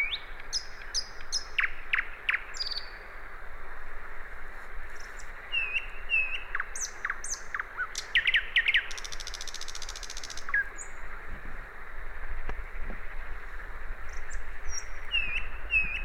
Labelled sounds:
Thrush Nightingale (Luscinia luscinia)
- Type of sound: song